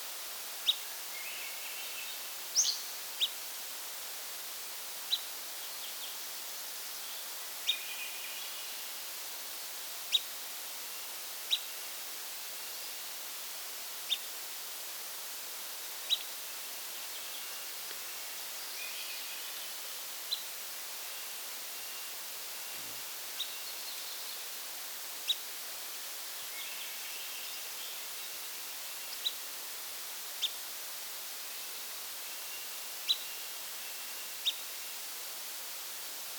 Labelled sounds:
Hammond's Flycatcher (Empidonax hammondii)
- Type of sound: call